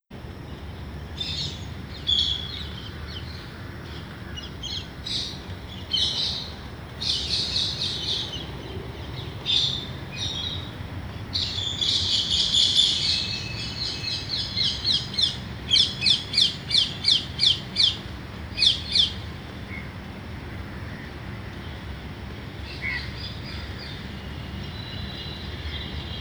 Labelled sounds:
Rose-ringed Parakeet (Psittacula krameri)
- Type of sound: call
- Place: Indian Institute of Technology Bombay, Mumbai Suburban, Maharashtra, India
- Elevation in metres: 50
- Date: 2020-08-20 19:00